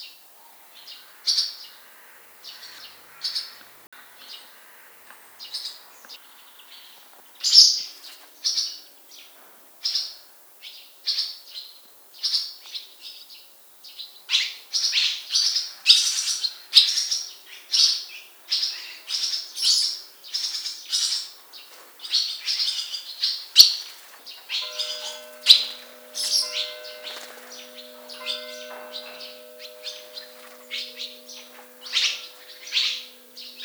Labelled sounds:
Barn Swallow (Hirundo rustica)